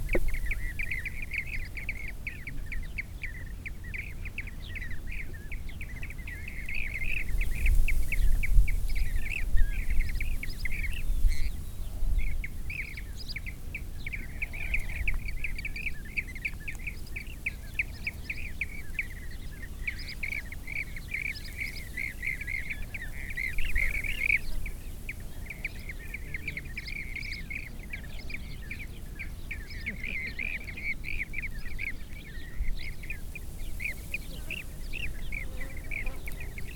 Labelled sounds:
Blue-cheeked Bee-eater (Merops persicus)
- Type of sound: call
- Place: Estağfirullah, Şanlıurfa Merkez, Şanlıurfa Province, Turkey
- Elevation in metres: 650
- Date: 2014-06-01 16:00
- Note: The famous colony with ca. 80 pairs of Blue-cheeked Bee-eater and some European Bee-eaters